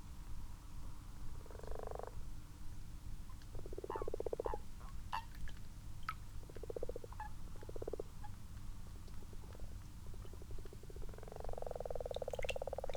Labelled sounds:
Common Frog (Rana temporaria)
- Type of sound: advertisement call